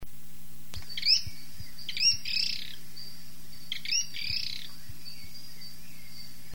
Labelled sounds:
Serra do Mar Tyrant-Manakin (Neopelma chrysolophum)
- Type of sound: song
- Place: Boraceia Biological Station, SP state, Brazil
- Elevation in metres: 890